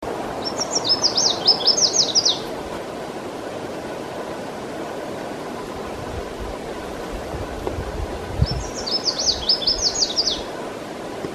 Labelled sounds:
Red-faced Warbler (Cardellina rubrifrons)
- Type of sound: song
- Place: Gila National Forest (near Silver City), Grant County, New Mexico, United States
- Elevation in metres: 2300
- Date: 2015-05-10 12:30